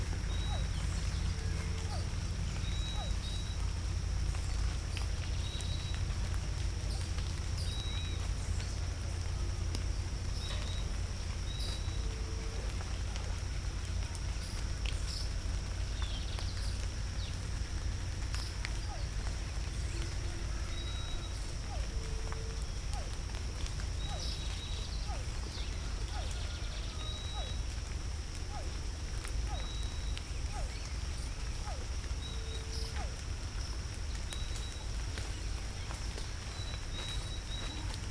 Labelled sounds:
Purple-throated Euphonia (Euphonia chlorotica)
- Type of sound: song
- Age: adult
- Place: Embrapa Arroz-Feijão, Goianira, Goiás, Brazil
- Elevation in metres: 750
- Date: 2022-12-30 9:25
- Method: in the hand